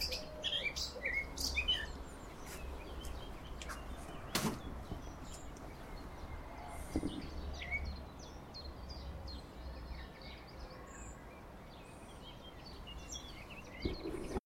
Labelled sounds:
Eurasian Blackcap (Sylvia atricapilla)
- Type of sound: song